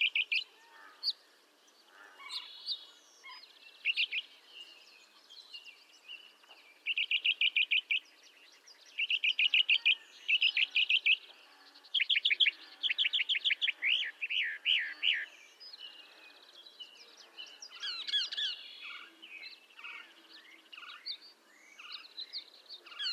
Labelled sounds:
Northern Mockingbird (Mimus polyglottos)
- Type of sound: song